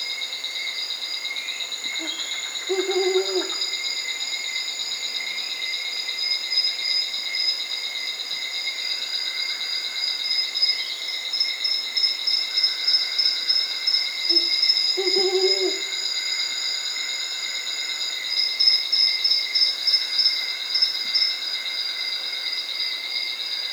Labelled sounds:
Brown Wood Owl (Strix leptogrammica)
- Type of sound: song